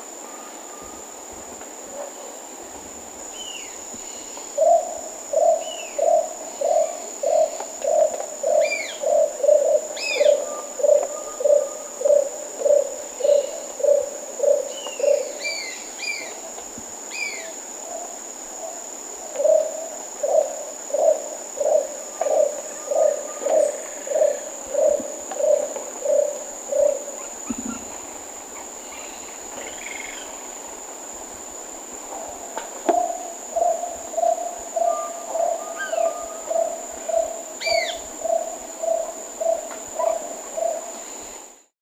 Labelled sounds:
Scarlet-crowned Barbet (Capito aurovirens)
- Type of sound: song